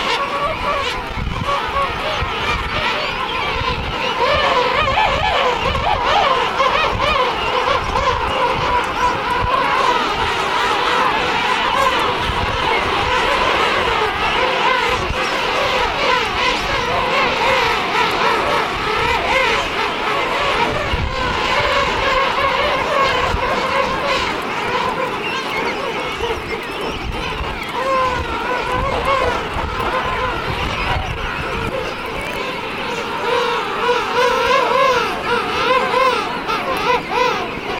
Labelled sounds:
King Penguin (Aptenodytes patagonicus)
- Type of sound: call